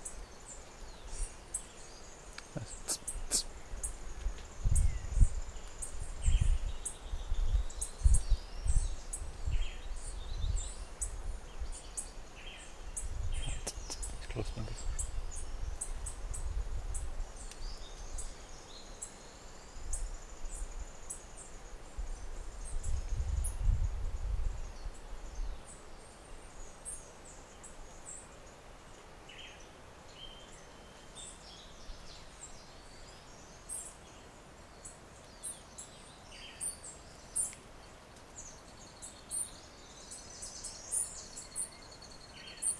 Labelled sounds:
Common Bush Tanager (Chlorospingus flavopectus)
- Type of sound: call